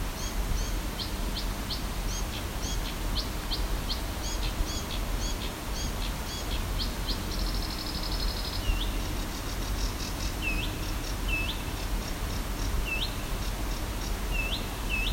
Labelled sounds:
Sedge Warbler (Acrocephalus schoenobaenus)
- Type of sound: song